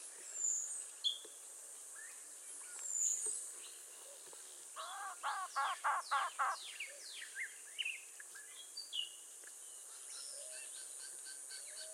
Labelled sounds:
Streak-backed Oriole (Icterus pustulatus)